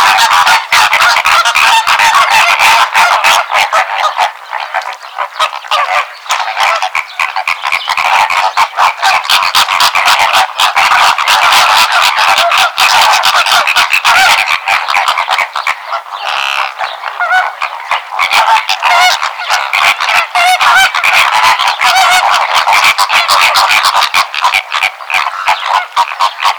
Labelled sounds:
Greater Flamingo (Phoenicopterus roseus)